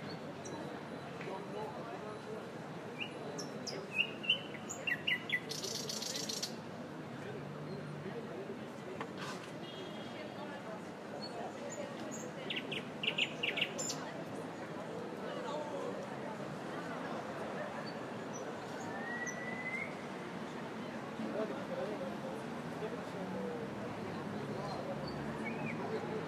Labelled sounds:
Thrush Nightingale (Luscinia luscinia)
- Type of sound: song